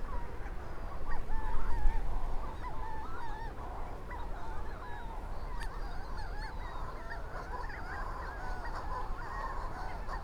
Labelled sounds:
Manx Shearwater (Puffinus puffinus)